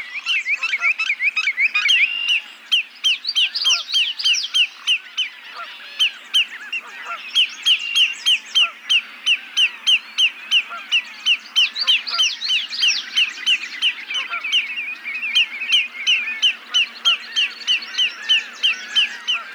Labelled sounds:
Lesser Yellowlegs (Tringa flavipes)
- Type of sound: call
- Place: Prime Hook, DE, United States
- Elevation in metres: 0
- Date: 2011-05-01 08:20